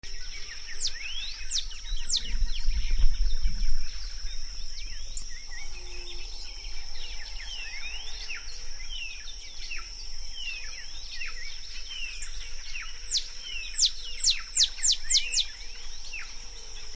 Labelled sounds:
Olive Sparrow (Arremonops rufivirgatus)
- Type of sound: song
- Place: 10 km SW Tuxtepec, Oaxaca, Mexico
- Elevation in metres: 70
- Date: 2007-06-01 08:00